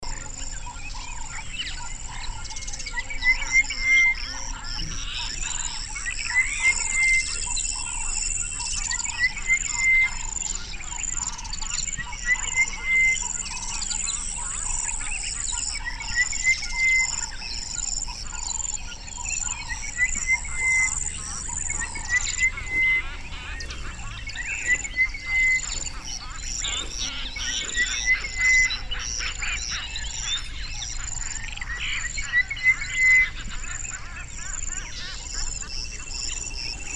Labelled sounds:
Orange-breasted Bushshrike (Chlorophoneus sulfureopectus)
- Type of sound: call, song
- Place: Rwakobo, Nyabushozi, Kiruhura, Western Region, Uganda
- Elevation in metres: 1300
- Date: 2020-03-01 09:00